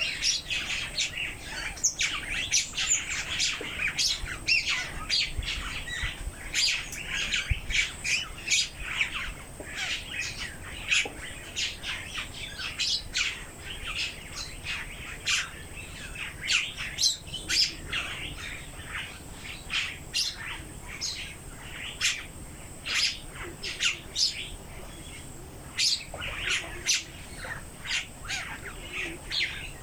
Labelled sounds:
Lesser Blue-eared Starling (Lamprotornis chloropterus)